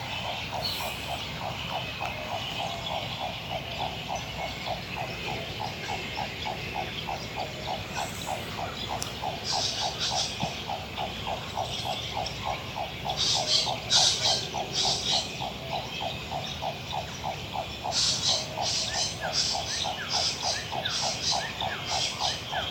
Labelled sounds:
Large-tailed Nightjar (Caprimulgus macrurus)
- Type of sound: call
- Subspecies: schlegelii
- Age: adult
- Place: Charles Darwin University, Darwin Municipality, Northern Territory, Australia
- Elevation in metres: 10
- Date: 2021-05-10 06:34
- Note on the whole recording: low pitched pulsating wok-wok call (some background song of Flying Foxes)